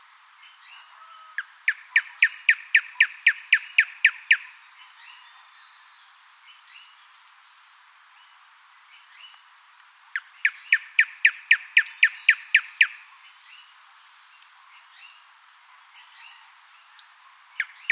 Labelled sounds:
Elegant Crescentchest (Melanopareia elegans)
- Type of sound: song
- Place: Vilcabamba, Loja, Ecuador
- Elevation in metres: 1700
- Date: 2014-12-09 11:30